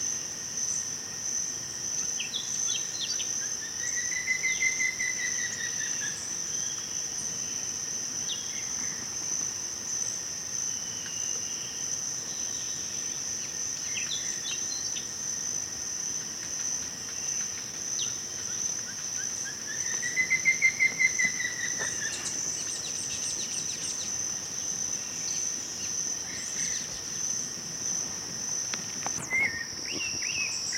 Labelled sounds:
Cocoa Woodcreeper (Xiphorhynchus susurrans)
- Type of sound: song